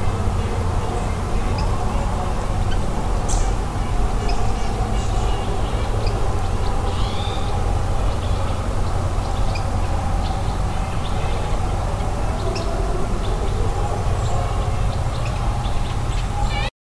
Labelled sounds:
Black-headed Grosbeak (Pheucticus melanocephalus)
- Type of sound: song